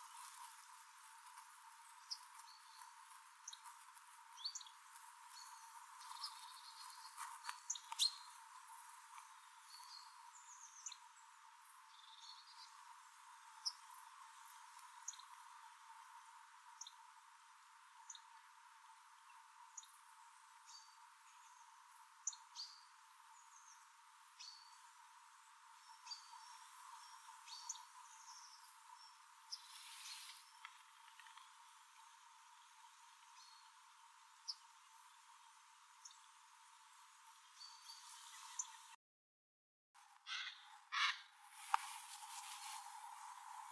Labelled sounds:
Yellowhammer (Emberiza citrinella)
- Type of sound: call